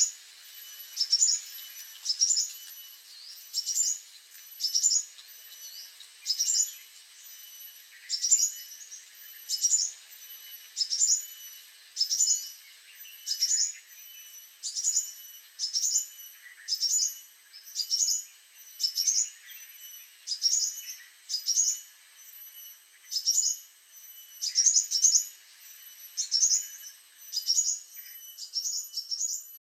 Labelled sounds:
Crimson Sunbird (Aethopyga siparaja)